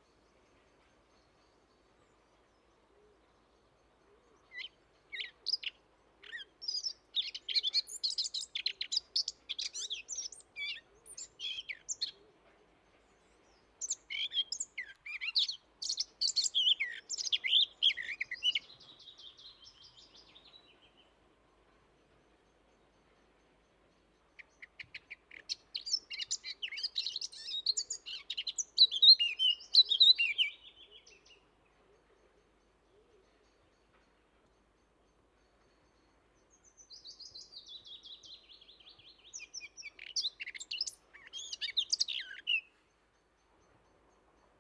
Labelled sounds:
Eurasian Blackcap (Sylvia atricapilla)
- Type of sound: song